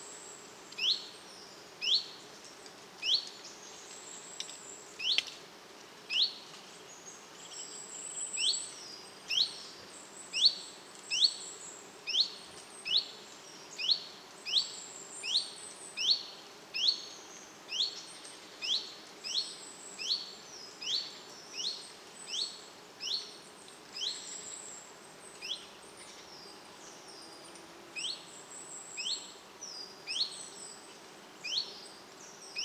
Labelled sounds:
Common Chiffchaff (Phylloscopus collybita)
- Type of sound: call